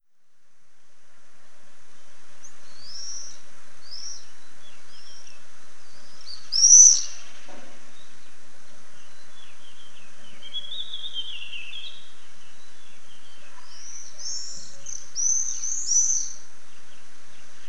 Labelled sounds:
Common Swift (Apus apus)
- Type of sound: flight call
- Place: Bocchigliero, Provincia di Cosenza, Calabria, Italy
- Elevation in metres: 850
- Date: 2023-07-13 05:58